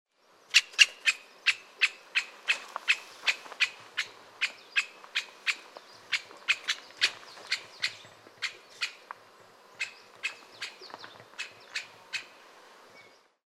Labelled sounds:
Himalayan Woodpecker (Dendrocopos himalayensis)
- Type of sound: Call
- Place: NW of Pangot, Uttarakhand, India
- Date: 2019-04-12 11:30